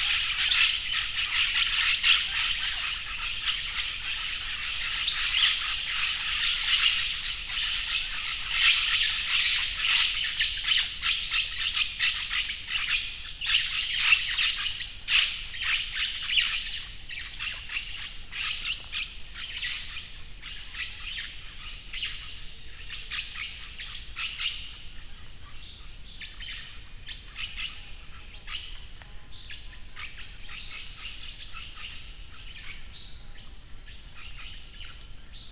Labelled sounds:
Blue-headed Parrot (Pionus menstruus)